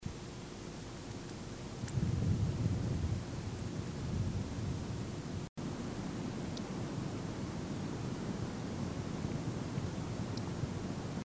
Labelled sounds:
Black-hooded Sierra Finch (Phrygilus atriceps)
- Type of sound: flight call
- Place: Volcan Sajama (Oruro), Bolivia
- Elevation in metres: 4500
- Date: 1987-04-30
- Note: Ref. tape 5A 17-18, 27-28